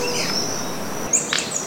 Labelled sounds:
White-bearded Manakin (Manacus manacus)
- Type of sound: song
- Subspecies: interior
- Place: Nunchía, Casanare, Colombia
- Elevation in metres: 420
- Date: 2012-02-18 06:58